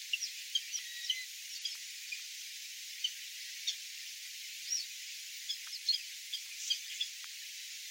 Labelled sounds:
Water Rail (Rallus aquaticus)
- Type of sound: call
- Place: Donja Bebrina, Općina Klakar, Brodsko-posavska županija, Croatia
- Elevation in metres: 80
- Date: 2021-08-02 06:00
- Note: HPF 2000Hz due to wind